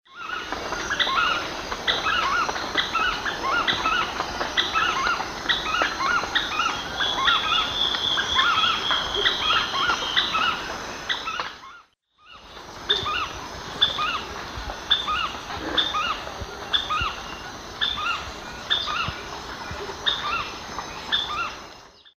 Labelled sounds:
Ruddy Spinetail (Synallaxis rutilans)
- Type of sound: song
- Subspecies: caquetensis
- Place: Orellana: 'Tiputini Biodiversity Station', Ecuador
- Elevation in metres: 235
- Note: Moore et al. 2013: Bird Sounds of Ecuador DVD Agitated pair